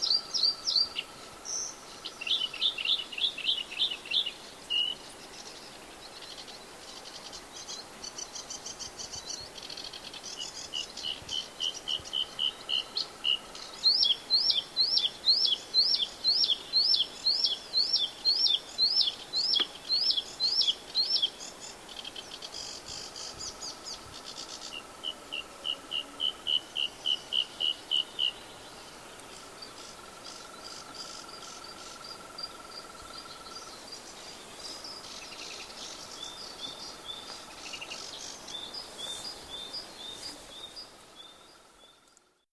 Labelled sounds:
Bluethroat (Luscinia svecica)
- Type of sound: song